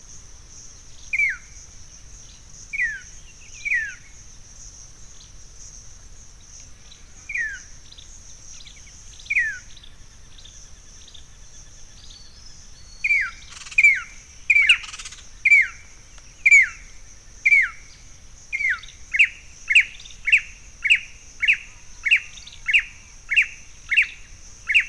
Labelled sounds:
Long-billed Wren (Cantorchilus longirostris)
- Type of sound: song
- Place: Lagoa Grande area, Pernambuco, Brazil
- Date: 2004-01-27 17:30
- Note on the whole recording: ID certainty 100%. (Archiv. tape 303 side A track 16 seq. C)